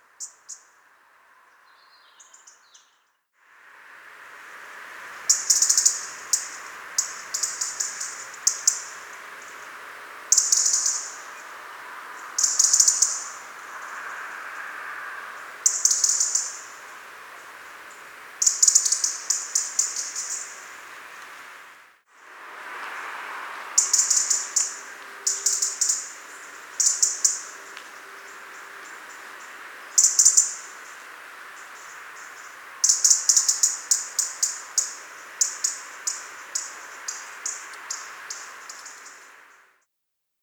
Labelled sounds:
European Robin (Erithacus rubecula)
- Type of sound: call